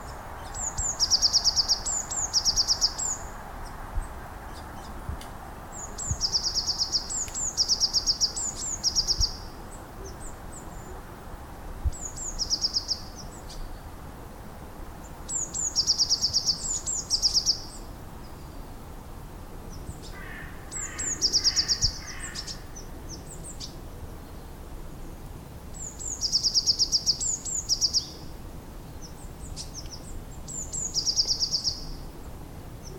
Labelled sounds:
Eurasian Blue Tit (Cyanistes caeruleus)
- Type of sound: song
- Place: Laakdal, Antwerpen, Vlaanderen, Belgium
- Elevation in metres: 40
- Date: 2017-01-22 11:50